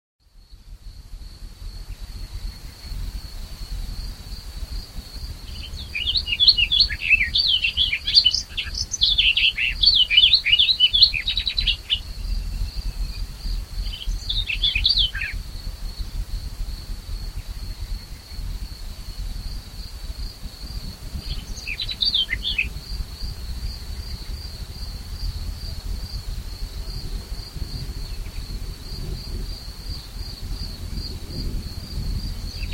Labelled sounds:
Barred Warbler (Curruca nisoria)
- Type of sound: call, song
- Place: Zlatinata, Strelcha, Pazardzhik Province, Bulgaria
- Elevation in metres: 480
- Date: 2015-05-09 18:03